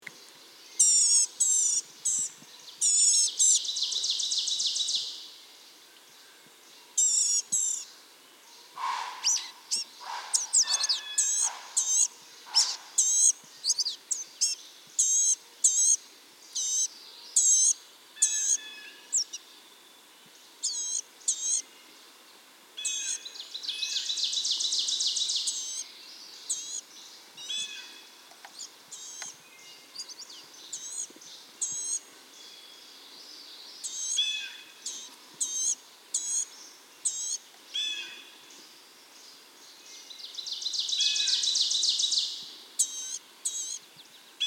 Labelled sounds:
Blue-grey Gnatcatcher (Polioptila caerulea)
- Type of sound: song
- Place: Wild River State Park, Chisago County, Minnesota, United States
- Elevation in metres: 260
- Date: 2014-05-11 05:54
- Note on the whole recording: Singing from canopy of relatively open deciduous woodland. Started White-tailed Deer snorting in the background. Recorded with Sony PCM-M10 and parabolic reflector. Light filtering of lower frequencies